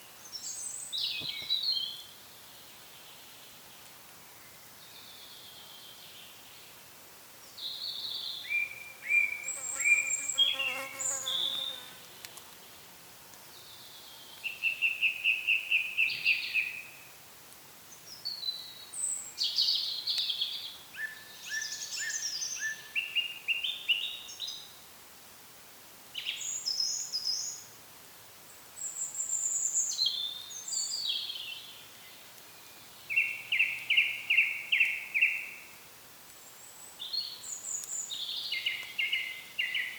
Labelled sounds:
Song Thrush (Turdus philomelos)
- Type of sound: song